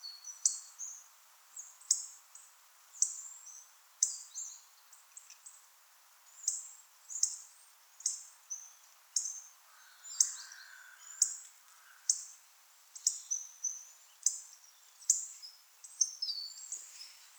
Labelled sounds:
Hawfinch (Coccothraustes coccothraustes)
- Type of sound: call
- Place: Dresden, Sachsen, Germany
- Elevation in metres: 110
- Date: 2022-03-13 07:18